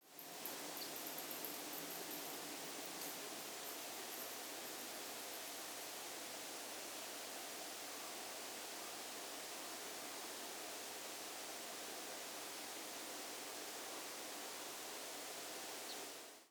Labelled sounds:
Ortolan Bunting (Emberiza hortulana)
- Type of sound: nocturnal flight call
- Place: Cordes-sur-Ciel, Tarn, Occitanie, France
- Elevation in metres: 280
- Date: 2021-09-22 03:40
- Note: High-pass filtered (1000Hz, 6dB). sd702 + clippy em272 + 30 cm parabola